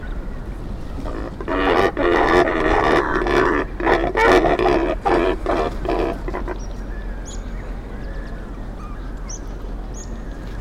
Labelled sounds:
European Shag (Gulosus aristotelis)
- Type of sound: begging call, call
- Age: juvenile
- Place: Vardø kommune, Finnmark, Norway
- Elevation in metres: 0
- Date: 2019-08-22 09:30